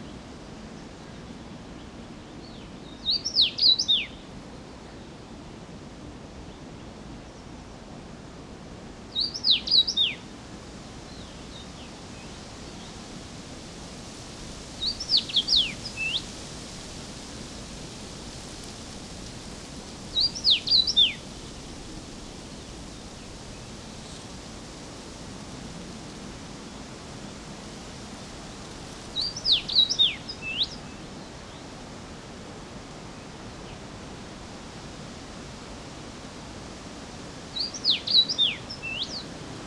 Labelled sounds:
Common Rosefinch (Carpodacus erythrinus)